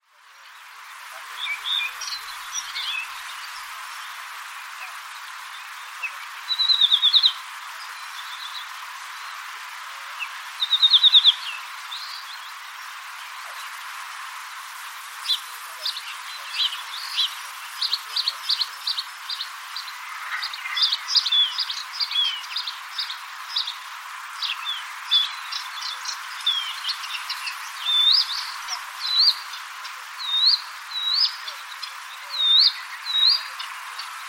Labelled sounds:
Blyth's Reed Warbler (Acrocephalus dumetorum)
- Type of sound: song
- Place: Mellstaby, Mörbylånga Municipality, Kalmar län, Sweden
- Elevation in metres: 10
- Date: 2023-05-30 09:30
- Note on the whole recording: high-pass filter 1000 Hz. noise reduction 6dB